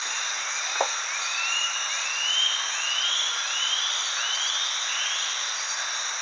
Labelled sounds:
Common Scale-backed Antbird (Willisornis poecilinotus)
- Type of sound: song
- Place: Kourou, crique Couy, French Guiana
- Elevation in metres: 10
- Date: 2018-04-07 18:30